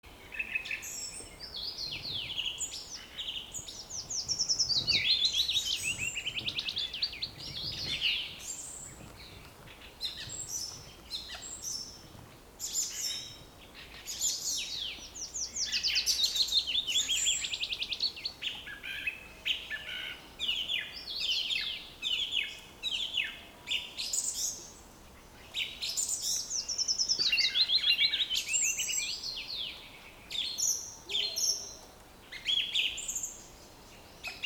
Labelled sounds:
Song Thrush (Turdus philomelos)
- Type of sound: song
- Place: Viktoriya, gorod Cheboksary, Chuvashia, Russian Federation
- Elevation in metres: 120
- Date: 2020-06-07 10:00